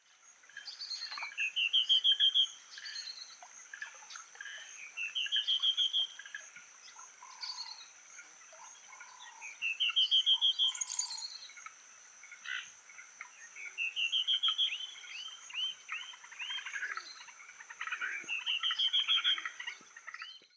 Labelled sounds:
Grey-capped Warbler (Eminia lepida)
- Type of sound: song
- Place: Réserve de la Rusizi, Burundi
- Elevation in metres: 800
- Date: 2020-02-02 11:15